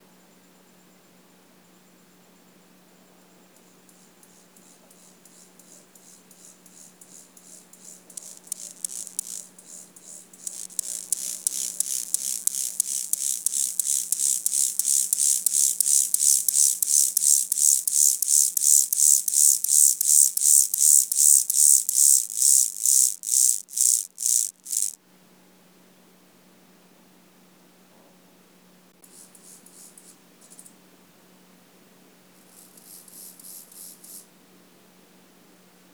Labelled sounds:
Chorthippus mollis
- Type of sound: calling song
- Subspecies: mollis
- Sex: male
- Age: adult
- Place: Neuchâtel, Neuchâtel ville, Switzerland
- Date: 1992-11-09
- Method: studio recording